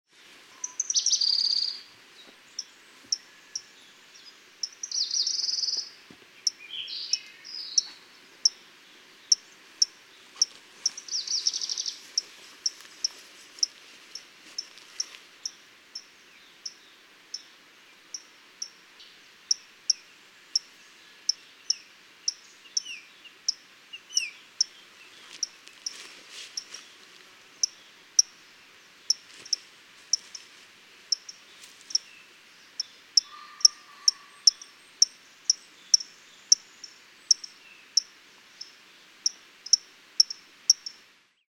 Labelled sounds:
Yellow-streaked Warbler (Phylloscopus armandii)
- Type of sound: call, song
- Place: Dongxia forest reserve, NE of Xining, Qinghai, China
- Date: 2019-07-05 10:30